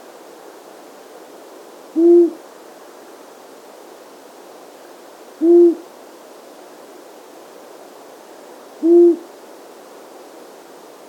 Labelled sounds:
Long-eared Owl (Asio otus)
- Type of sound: song